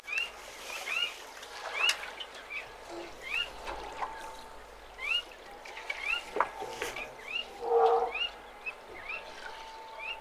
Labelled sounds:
Red Knot (Calidris canutus)
- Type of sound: flight call
- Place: North Sea, offshore, Germany
- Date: 2017-03-06